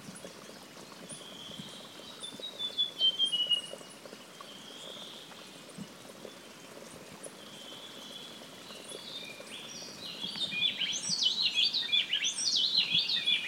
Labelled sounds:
Russet-crowned Warbler (Myiothlypis coronata)
- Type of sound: song